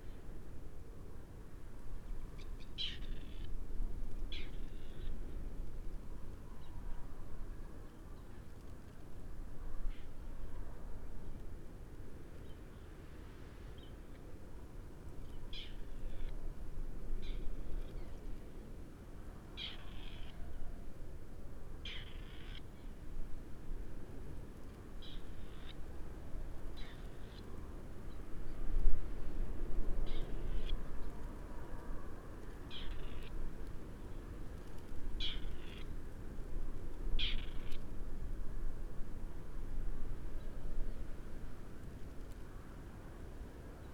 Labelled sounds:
Grey Partridge (Perdix perdix)
- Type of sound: call